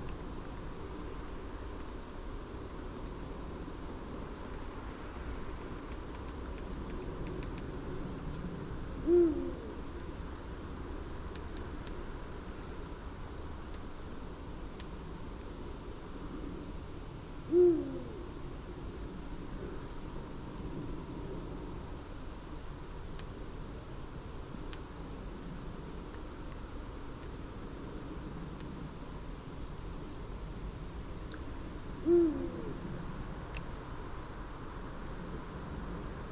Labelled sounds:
Eurasian Eagle-Owl (Bubo bubo)
- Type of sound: song